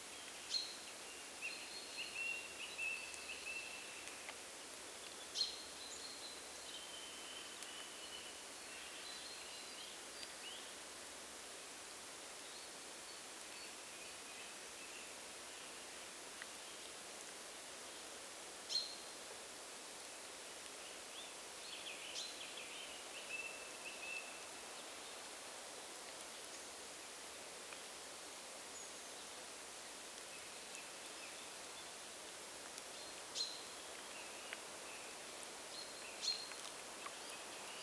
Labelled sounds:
Northern Goshawk (Accipiter gentilis)
- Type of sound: song